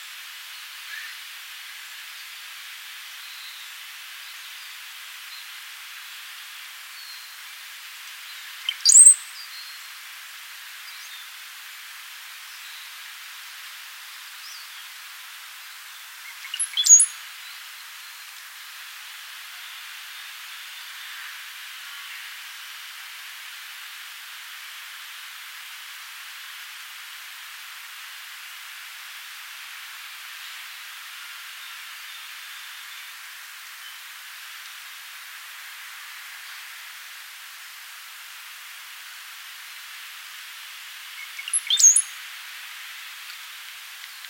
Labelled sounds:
Brown-headed Cowbird (Molothrus ater)
- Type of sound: song